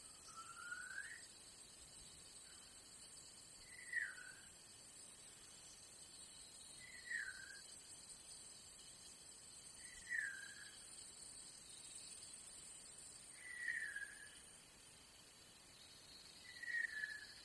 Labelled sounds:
Rufous-tailed Shama (Copsychus pyrropygus)
- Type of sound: song